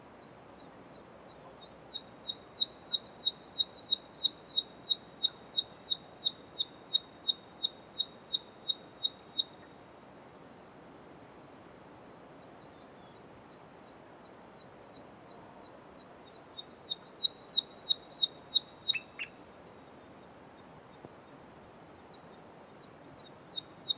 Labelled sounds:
Neddicky (Cisticola fulvicapilla)
- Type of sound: call
- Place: Grahamstown, Western District, Eastern Cape, South Africa
- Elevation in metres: 650
- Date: 2017-02-03 06:30
- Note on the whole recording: Bird seen calling from a low bush surrounded by grasslands in a deep valley in summer